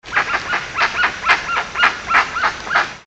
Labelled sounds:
Yungas Guan (Penelope bridgesi)
- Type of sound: song
- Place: Vado Arrazayal, Salta, Argentina
- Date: 1998-07-21